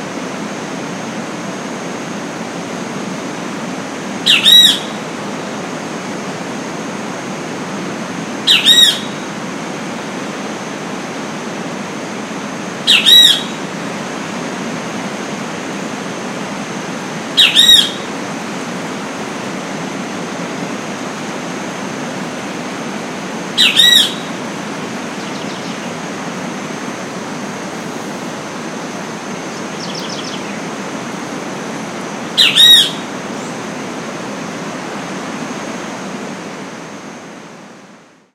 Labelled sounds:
Great Kiskadee (Pitangus sulphuratus)
- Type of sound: call